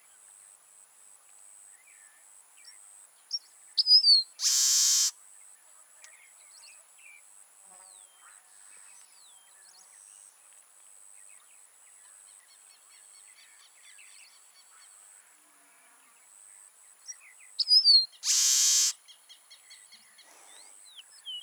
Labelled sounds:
Red-breasted Blackbird (Leistes militaris)
- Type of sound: song